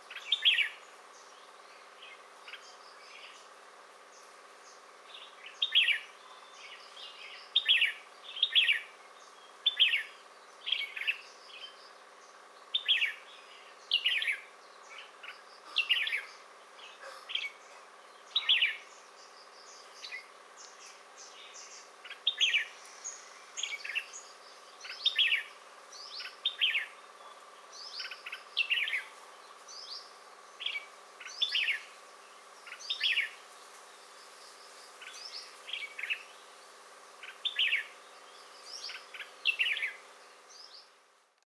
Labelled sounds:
Red-whiskered Bulbul (Pycnonotus jocosus)
- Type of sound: song